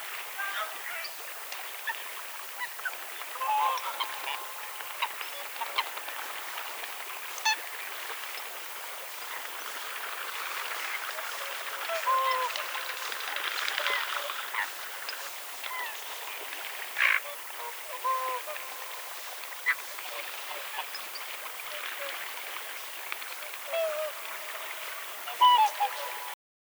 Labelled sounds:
Whooper Swan (Cygnus cygnus)
- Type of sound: call